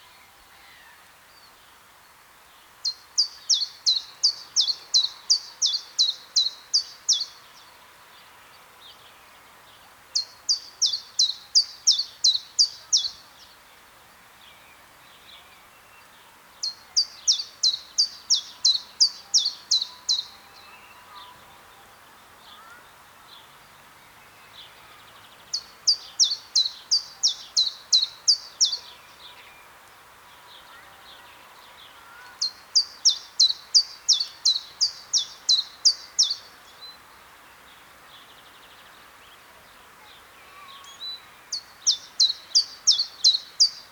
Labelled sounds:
Common Chiffchaff (Phylloscopus collybita)
- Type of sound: song